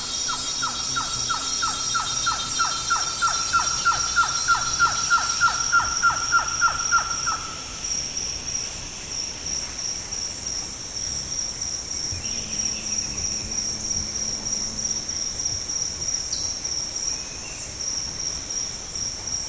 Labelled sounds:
Green-backed Trogon (Trogon viridis)